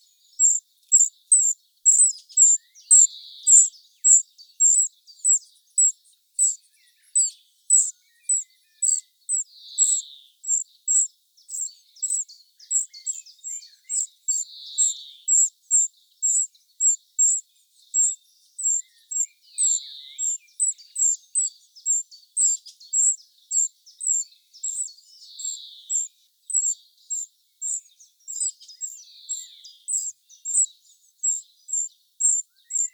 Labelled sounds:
Eurasian Wren (Troglodytes troglodytes)